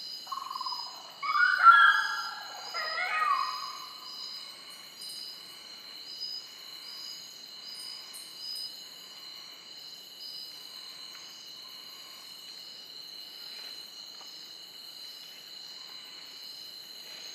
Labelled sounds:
Orange-footed Scrubfowl (Megapodius reinwardt)
- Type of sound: song